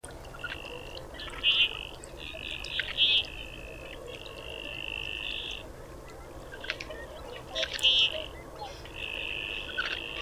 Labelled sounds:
Common Goldeneye (Bucephala clangula)
- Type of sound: song
- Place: Zatoka Gdańska, Poland
- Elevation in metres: 0
- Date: 2014-11-11 15:00
- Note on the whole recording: Communal display